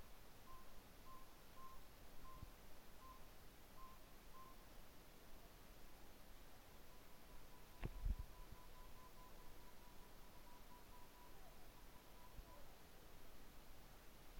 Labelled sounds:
Mountain Pygmy Owl (Glaucidium gnoma)